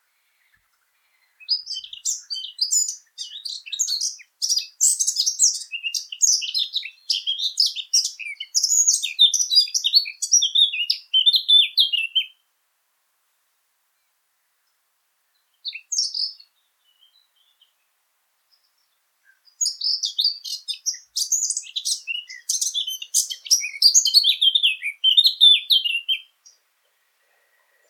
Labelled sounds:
Eurasian Blackcap (Sylvia atricapilla)
- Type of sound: song
- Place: Limoges, Haute-Vienne, Nouvelle-Aquitaine, France
- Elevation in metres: 220
- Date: 2019-05-07 12:15